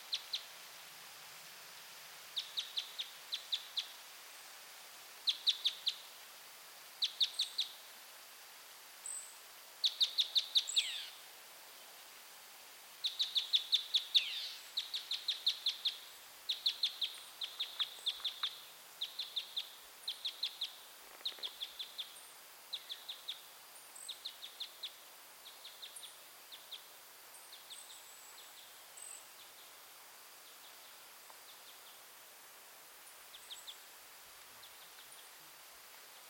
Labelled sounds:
Red Crossbill (Loxia curvirostra)